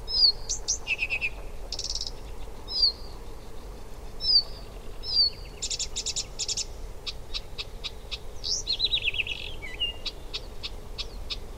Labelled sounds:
Blyth's Reed Warbler (Acrocephalus dumetorum)